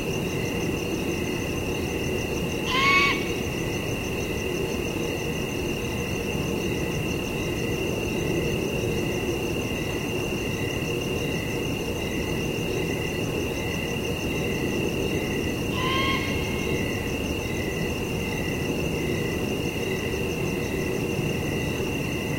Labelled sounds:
Great Horned Owl (Bubo virginianus)
- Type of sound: begging call